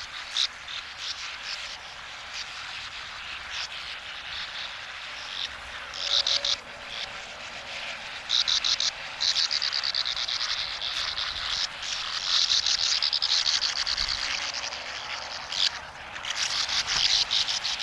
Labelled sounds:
Sand Martin (Riparia riparia)